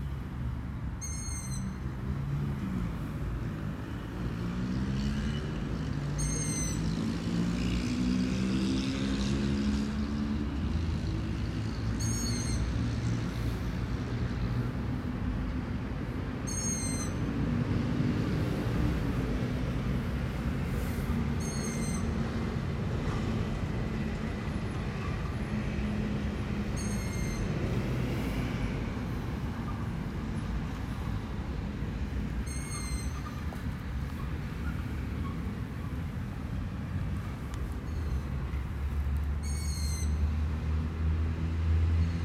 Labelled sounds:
Long-eared Owl (Asio otus)
- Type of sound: begging call